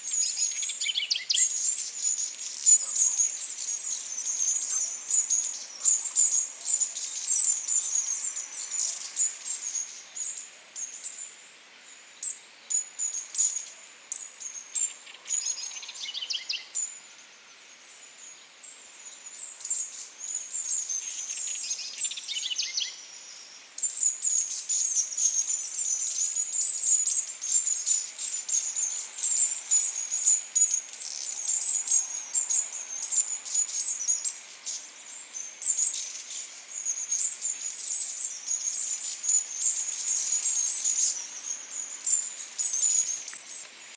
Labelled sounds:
Green-backed Firecrown (Sephanoides sephaniodes)
- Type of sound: chorus